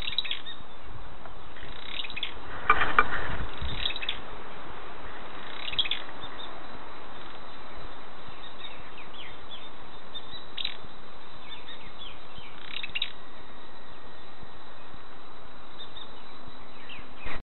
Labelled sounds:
Tawny-crowned Pygmy Tyrant (Euscarthmus meloryphus)